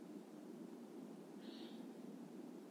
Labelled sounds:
Eurasian Jay (Garrulus glandarius)
- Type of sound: call
- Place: Bobingen / Schwettinger -in Bayern, Germany
- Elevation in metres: 516
- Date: 2018-11-19